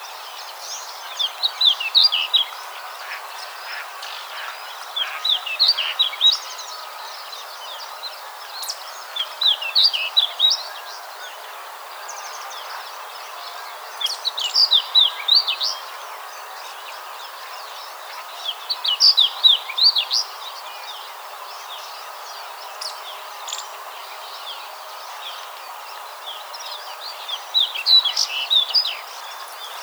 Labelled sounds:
Pied Bush Chat (Saxicola caprata)
- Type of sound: song
- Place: Bharatpur (near Shreenagar Rural), Bharatpur Division, Rajasthan, India
- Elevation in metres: 180
- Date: 2023-02-20 08:20